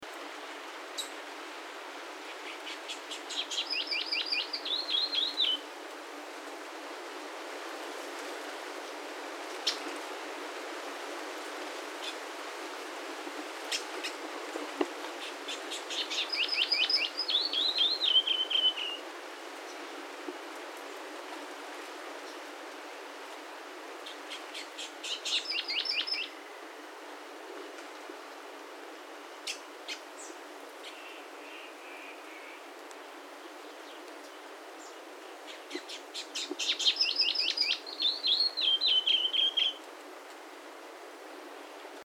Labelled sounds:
White-naped Seedeater (Sporophila fringilloides)
- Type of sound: song
- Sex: male
- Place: Sistemas de Trilhas do PPBio, Parque Nacional do Viruá, Caracaraí, Roraima, Brazil
- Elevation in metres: 80
- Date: 2014-03-09 08:30